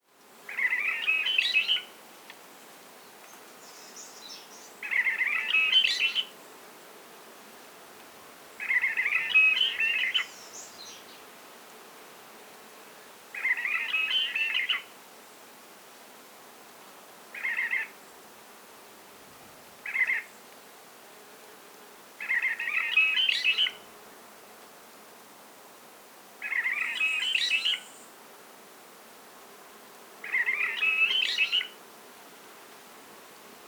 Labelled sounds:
Reunion Bulbul (Hypsipetes borbonicus)
- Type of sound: song
- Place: Bébour, Saint-Benoît, France
- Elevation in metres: 1400
- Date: 2017-10-09 11:20
- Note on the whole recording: Same bird as XC472156 and XC472158. High-pass filtered (500Hz, 6dB)